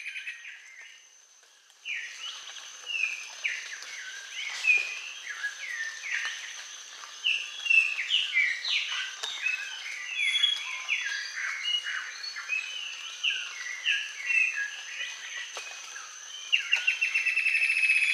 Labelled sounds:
Straight-billed Woodcreeper (Dendroplex picus)